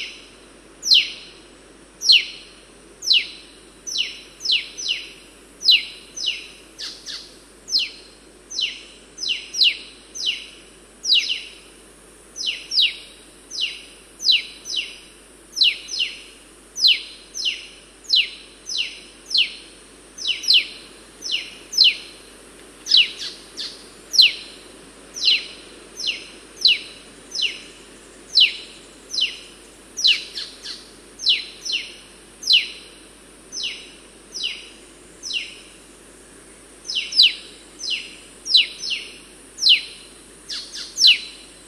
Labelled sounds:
Andaman Drongo (Dicrurus andamanensis)
- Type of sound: alarm calls?